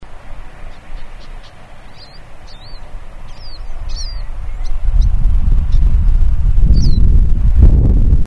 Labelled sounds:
Andean Siskin (Spinus spinescens)
- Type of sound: song
- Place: Parque Natural Sumapaz, Laguna de Chisaca, Colombia
- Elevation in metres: 3800
- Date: 2011-08-15 08:00